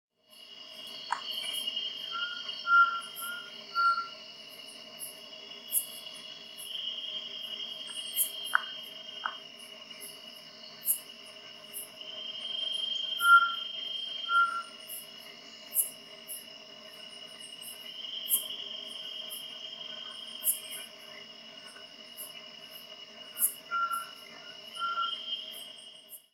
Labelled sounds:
Mountain Scops Owl (Otus spilocephalus)
- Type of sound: call
- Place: Selangor; Fraser's Hill, Malaysia
- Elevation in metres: 1300
- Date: 2023-06-02 02:30